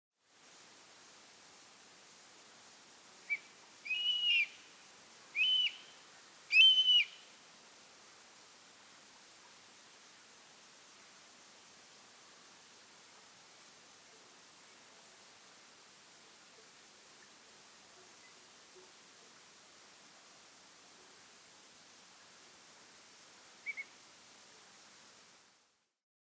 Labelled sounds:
Little Eagle (Hieraaetus morphnoides)
- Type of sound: call
- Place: Goldie, Macedon Ranges Shire, Victoria, Australia
- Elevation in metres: 550
- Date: 2021-01-13 16:00
- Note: Light phase bird, soaring overhead. The main call here is the 'wail call', as described in HANZAB and typically heard only by nesting birds (thanks to Steve Debus for confirmation). Evidently nesting somewhere nearby as this call was heard almost daily for at least a couple of months. Another, quieter two syllable call at the end